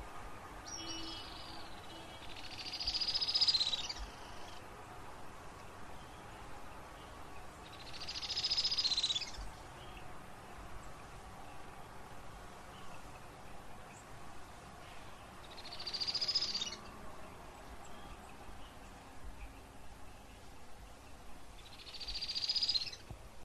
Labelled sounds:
Black-throated Thistletail (Asthenes harterti)